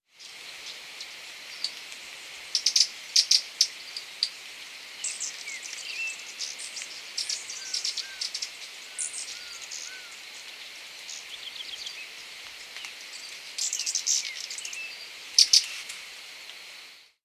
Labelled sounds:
Spot-throated Hummingbird (Thaumasius taczanowskii)
- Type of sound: call
- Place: Pedro Ruiz area, Amazonas, Peru
- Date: 2008-01-06 08:30
- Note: ID certainty 100%. (Archiv. tape 527 side A track 17 seq. A)